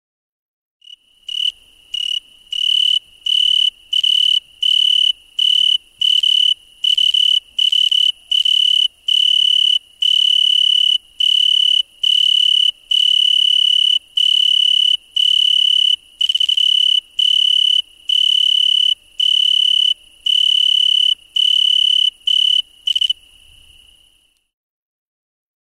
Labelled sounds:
Tree Cricket (Oecanthus pellucens)
- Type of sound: song
- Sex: male
- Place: Sainte-Énimie, Lozère, Occitanie, France
- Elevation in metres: 480
- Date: 1993-08-04 21:30